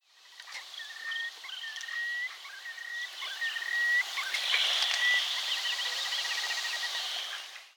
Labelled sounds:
Terek Sandpiper (Xenus cinereus)
- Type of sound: song
- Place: Ransarluspen, Västerbottens län, Sweden
- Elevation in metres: 600
- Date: 2021-06-20 16:30